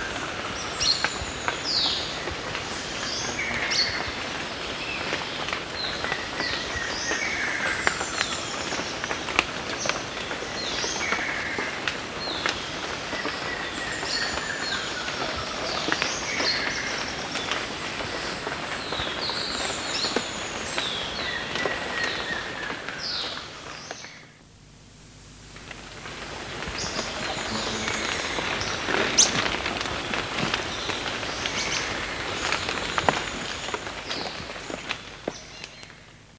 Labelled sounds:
Plain-winged Antwren (Myrmotherula behni)
- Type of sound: call